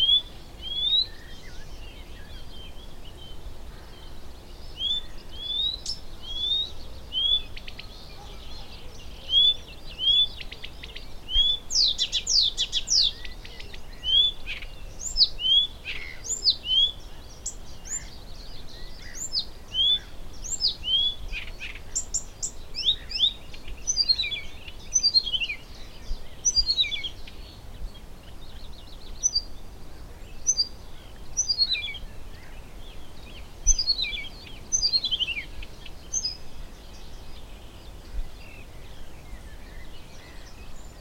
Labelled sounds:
Blyth's Reed Warbler (Acrocephalus dumetorum)
- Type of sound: song